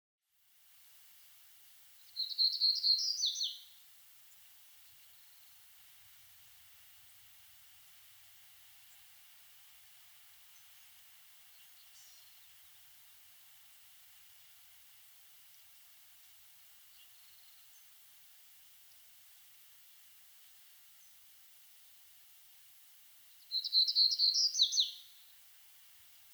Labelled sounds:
Black-throated Grey Warbler (Setophaga nigrescens)
- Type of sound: song
- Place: Tonto National Forest (near Globe), Gila, Arizona, United States
- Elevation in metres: 1700
- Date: 2013-04-20 18:24